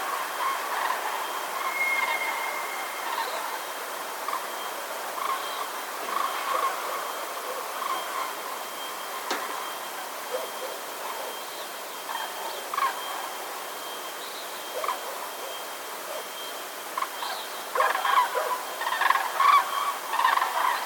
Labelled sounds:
Common Crane (Grus grus)
- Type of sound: nocturnal flight call